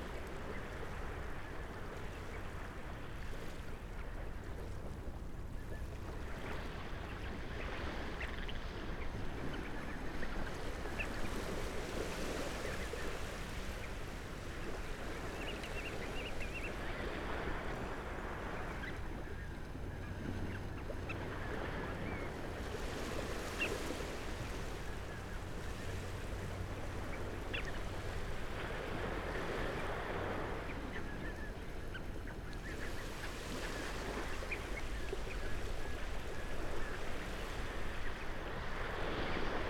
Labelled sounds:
Ruddy Turnstone (Arenaria interpres)
- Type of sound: call